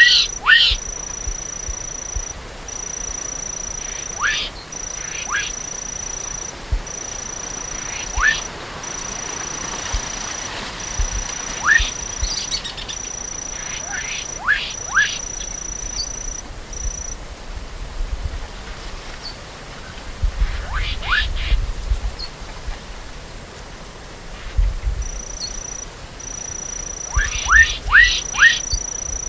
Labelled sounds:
Black-capped Donacobius (Donacobius atricapilla)